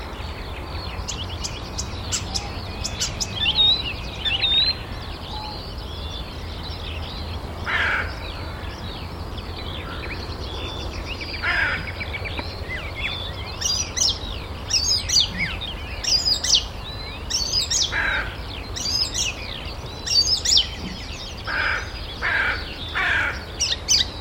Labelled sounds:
Icterine Warbler (Hippolais icterina)
- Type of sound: song